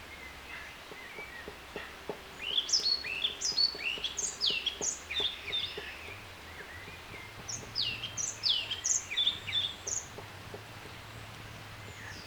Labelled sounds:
Atlas Pied Flycatcher (Ficedula speculigera)